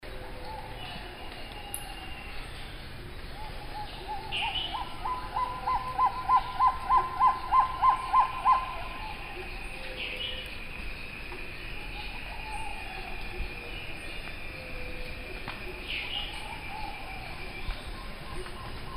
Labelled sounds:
Black-tailed Trogon (Trogon melanurus)
- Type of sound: song
- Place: Itaituba, Para, Brazil
- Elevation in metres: 110
- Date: 2013-02-01 07:30